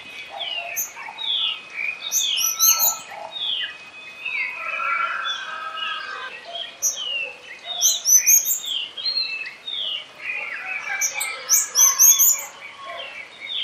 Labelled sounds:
Crowned Slaty Flycatcher (Griseotyrannus aurantioatrocristatus)
- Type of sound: song